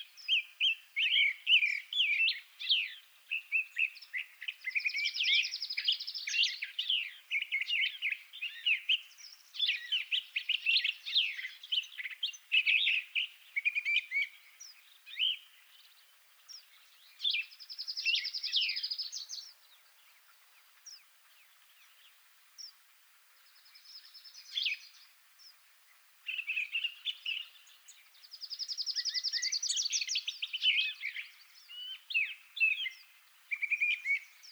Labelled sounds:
Crissal Thrasher (Toxostoma crissale)
- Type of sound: song